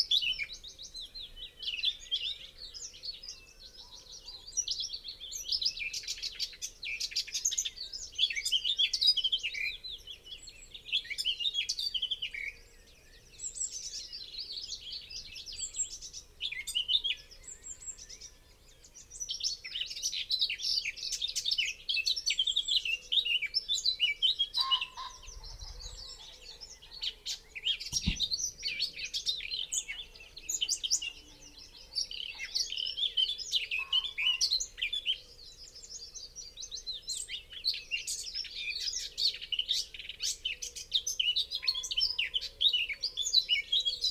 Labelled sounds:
Eurasian Blackcap (Sylvia atricapilla)
- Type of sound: song